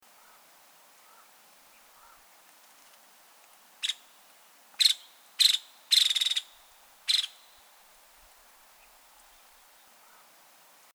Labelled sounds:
Nuttall's Woodpecker (Dryobates nuttallii)
- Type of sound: song
- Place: Pine Valley, San Diego County, California, United States
- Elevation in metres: 1200
- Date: 2015-05-15 16:15